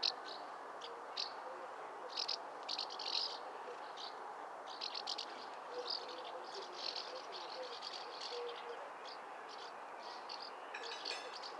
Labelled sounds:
Common House Martin (Delichon urbicum)
- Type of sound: flight call